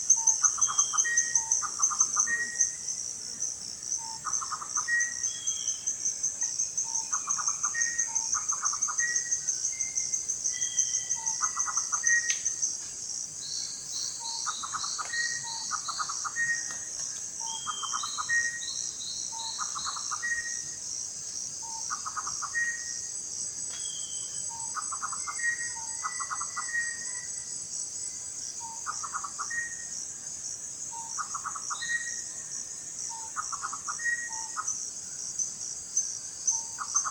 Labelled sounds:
Song Wren (Cyphorhinus phaeocephalus)